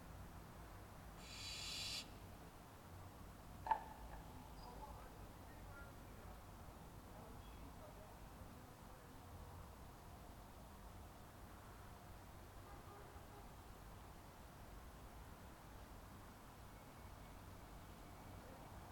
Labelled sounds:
Western Barn Owl (Tyto alba)